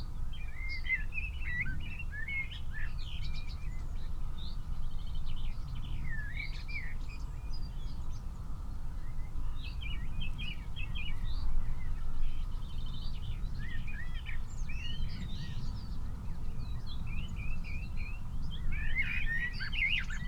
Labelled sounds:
Song Thrush (Turdus philomelos)
- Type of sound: song